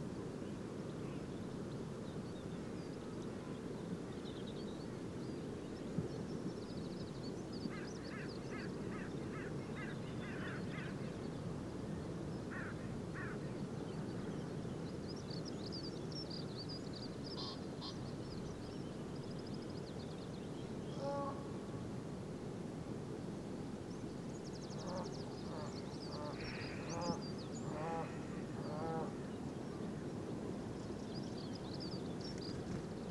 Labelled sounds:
Dunnock (Prunella modularis)
- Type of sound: song